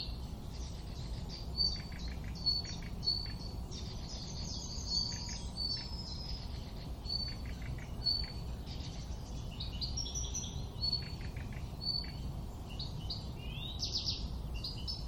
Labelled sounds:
Blyth's Reed Warbler (Acrocephalus dumetorum)
- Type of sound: imitation, song
- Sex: male
- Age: adult
- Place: Region Hannover (near Langenhagen), Niedersachsen, Germany
- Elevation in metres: 50
- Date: 2021-06-24 05:31
- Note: Tascam DR-05X – recording not modified. Recorded in ground herbal layer. Bird was mainly singing from the top of a mugwort (Artemisia vulgaris – „Beifuß“ in German) plant. Imitation of Carduelis carduelis, Riparia riparia, Phoenicurus ochruros